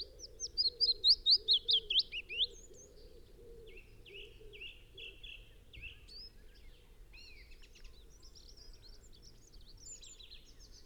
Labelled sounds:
Willow Warbler (Phylloscopus trochilus)